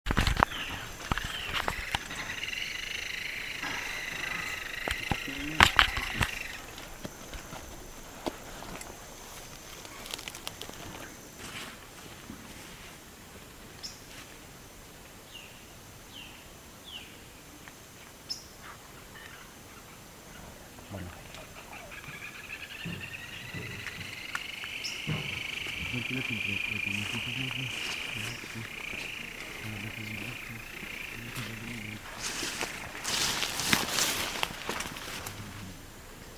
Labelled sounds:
White-eared Jacamar (Galbalcyrhynchus leucotis)
- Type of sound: song
- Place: San Jose de Guaviare - Departamento del Guaviare, Colombia
- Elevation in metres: 50
- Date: 2012-06-24 06:59